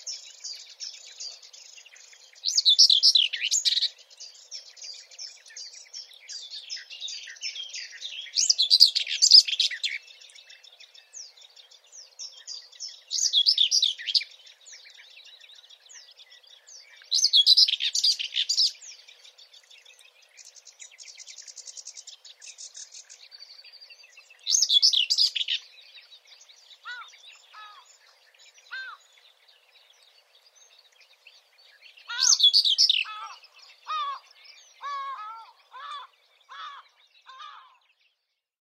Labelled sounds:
Common Whitethroat (Curruca communis)
- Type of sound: song